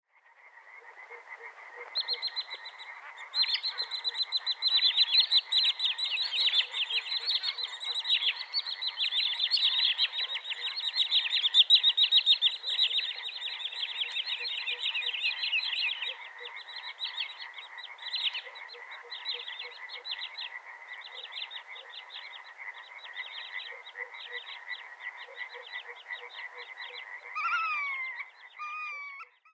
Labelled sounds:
Wood Sandpiper (Tringa glareola)
- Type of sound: call
- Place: Gmina Szreńsk (near Przychód), Mława County, Masovian Voivodeship, Poland
- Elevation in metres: 110
- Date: 2015-05-04 21:30